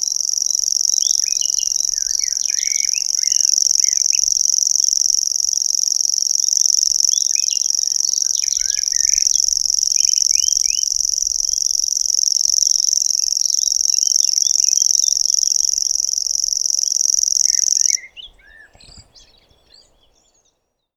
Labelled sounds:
Common Grasshopper Warbler (Locustella naevia)
- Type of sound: song